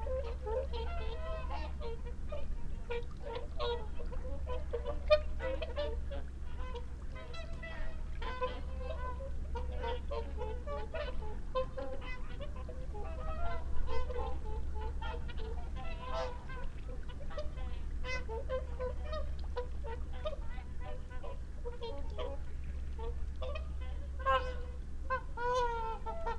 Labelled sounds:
Whooper Swan (Cygnus cygnus)